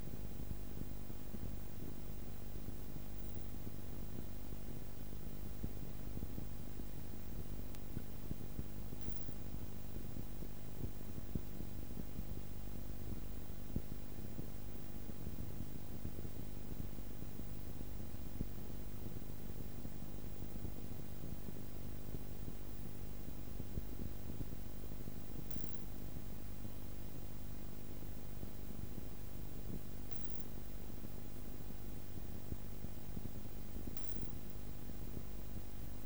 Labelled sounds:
More-modest Plump Bush-cricket (Isophya modestior)
- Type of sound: calling song, female song
- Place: Morava-Ufer bei Grdelica s.Nis, Serbia
- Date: 1986-06-14